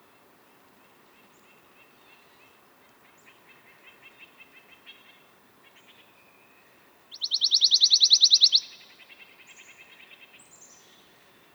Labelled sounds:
Pine Warbler (Setophaga pinus)
- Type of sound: song